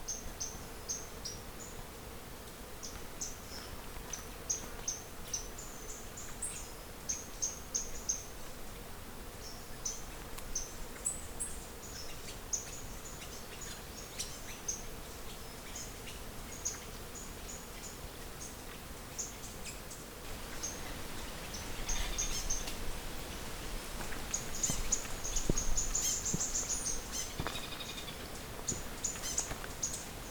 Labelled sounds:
Streaked Xenops (Xenops rutilans)
- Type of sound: call
- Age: adult
- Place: Estreito, Maranhão Fazenda Monte pio, Brazil
- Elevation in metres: 240
- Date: 2023-07-09 11:46
- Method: in the hand